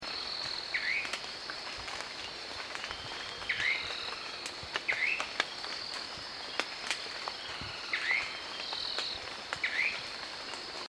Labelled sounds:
Opal-crowned Manakin (Lepidothrix iris)
- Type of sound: song
- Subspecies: iris
- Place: Parauapebas, State of Pará, Brazil
- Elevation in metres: 200
- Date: 2019-09-24 06:30